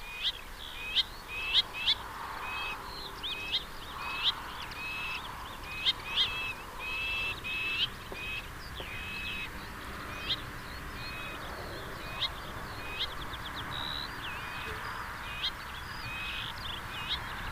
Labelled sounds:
Common Whitethroat (Curruca communis)
- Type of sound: alarm male